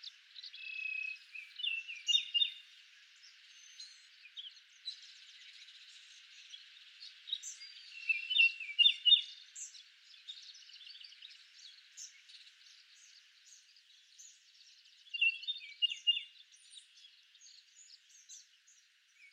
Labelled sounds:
Baltimore Oriole (Icterus galbula)